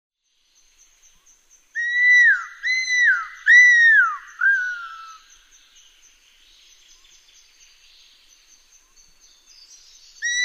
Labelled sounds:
Cuckoo Roller (Leptosomus discolor)
- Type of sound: song
- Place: Ankarafantsika NP, Mahajanga, Madagascar
- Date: 2012-10-11 08:00